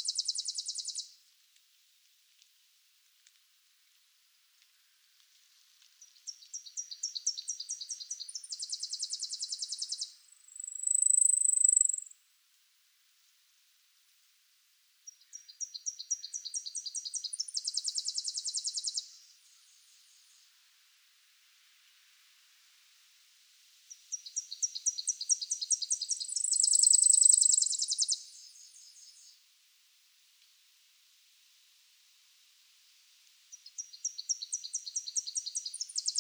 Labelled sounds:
Blackpoll Warbler (Setophaga striata)
- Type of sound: song